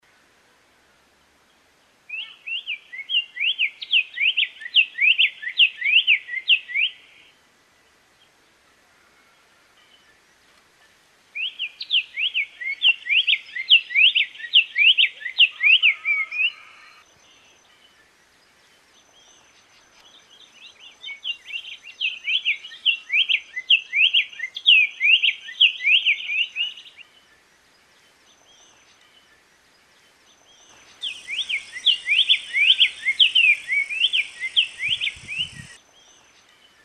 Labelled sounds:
Black-faced Tanager (Schistochlamys melanopis)
- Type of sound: song
- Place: Tremembé, São Paulo, Brazil
- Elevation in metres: 550
- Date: 2012-08-07 09:00